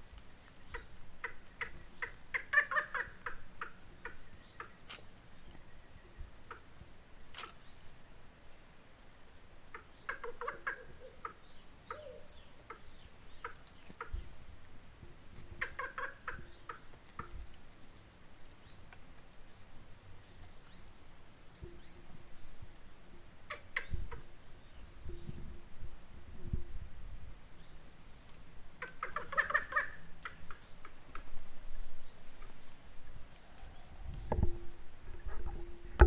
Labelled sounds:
Andean Motmot (Momotus aequatorialis)